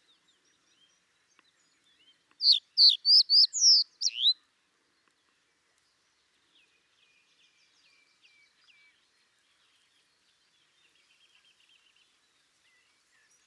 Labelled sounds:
Common Reed Bunting (Emberiza schoeniclus)
- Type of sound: song